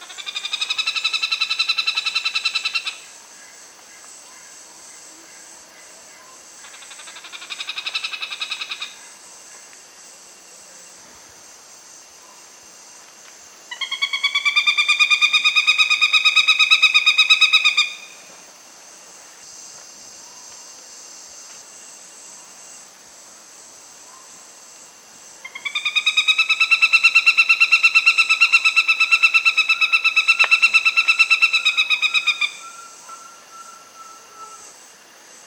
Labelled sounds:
Orange-breasted Falcon (Falco deiroleucus)
- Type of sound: song